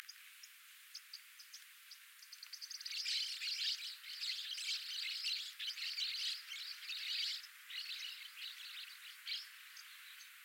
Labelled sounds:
Black-cheeked Lovebird (Agapornis nigrigenis)
- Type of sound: call, flight call
- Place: Namwala, Southern Province, Zambia
- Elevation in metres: 1000
- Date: 2019-09-18 17:30
- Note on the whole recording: Calls of flock of Black-cheeked Lovebirds coming to tree above small artificial pond. Large bouts of flight calls at start of recording are sounds of flock taking off from tree. Smaller, individual notes in later part of recording are calls from few individuals remaining on tree. During the evening we estimated about 150 birds landed in these trees